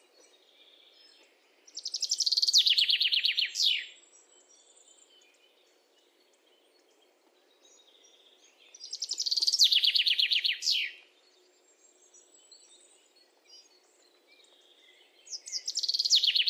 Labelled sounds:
Common Chaffinch (Fringilla coelebs)
- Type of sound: song
- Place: Oder-Spree (near Storkow (Mark)), Brandenburg, Germany
- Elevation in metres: 50
- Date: 2020-04-01 08:25